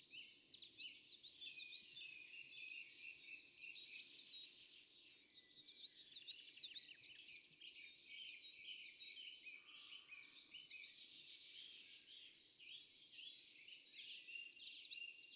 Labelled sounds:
Eurasian Treecreeper (Certhia familiaris)